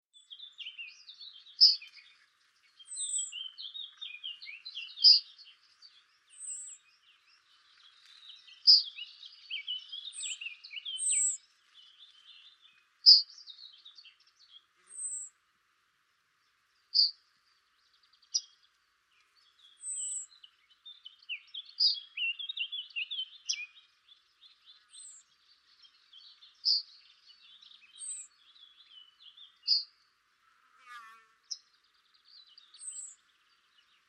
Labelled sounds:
Yellowhammer (Emberiza citrinella)